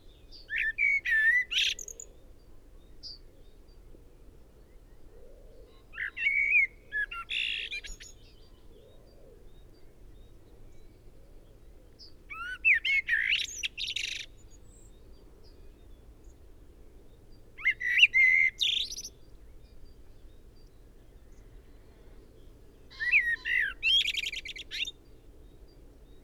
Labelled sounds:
Common Blackbird (Turdus merula)
- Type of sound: song